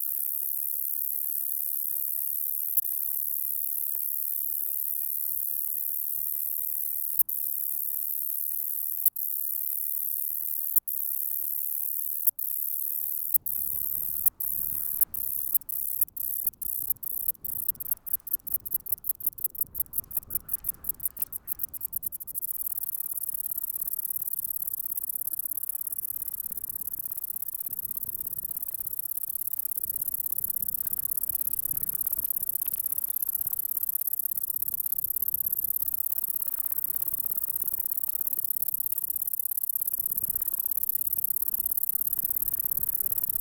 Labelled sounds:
Large Saw-tailed Bush-cricket (Polysarcus denticauda)
- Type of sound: calling song